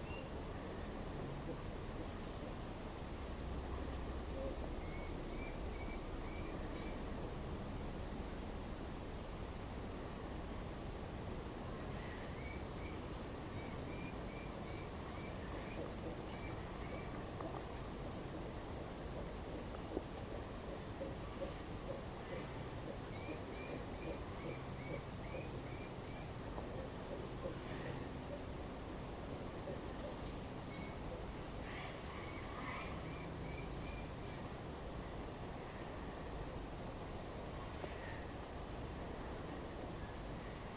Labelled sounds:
Southern Cassowary (Casuarius casuarius)
- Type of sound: alarm call